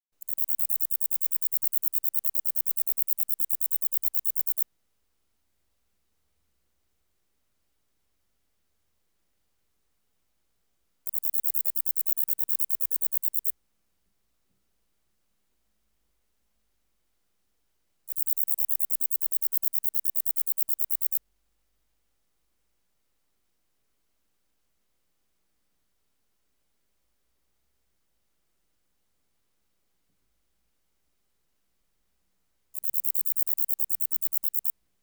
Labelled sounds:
Croatian Meadow Bush-cricket (Bicolorana kraussi)
- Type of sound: calling song
- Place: Trieste, Rupinpiccolo W, loc4, Italy
- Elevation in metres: 290
- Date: 1995-07-12 20:40